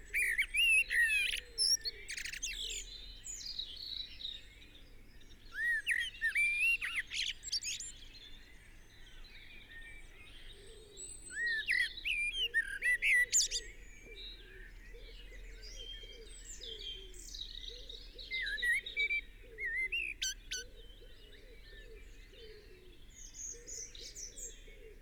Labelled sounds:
Common Blackbird (Turdus merula)
- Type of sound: song